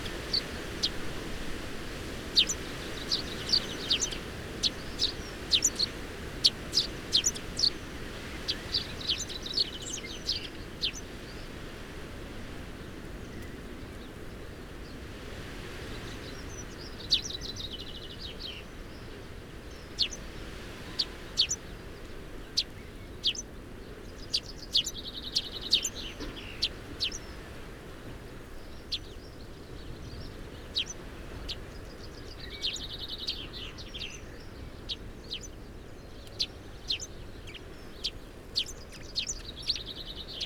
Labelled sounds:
Eurasian Tree Sparrow (Passer montanus)
- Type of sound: call
- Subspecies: montanus
- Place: Ryedale District (near Helperthorpe), North Yorkshire, England, United Kingdom
- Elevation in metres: 80
- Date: 2018-04-30 05:00